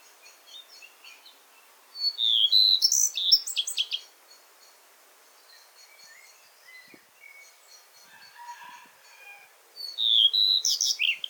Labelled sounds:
Common Redstart (Phoenicurus phoenicurus)
- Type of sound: song